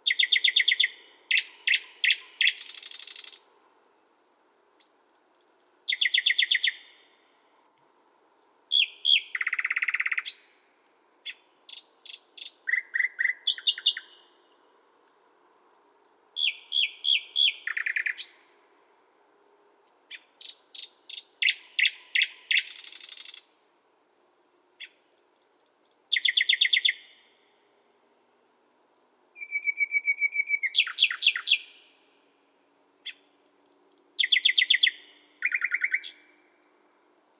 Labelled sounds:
Common Nightingale (Luscinia megarhynchos)
- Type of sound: song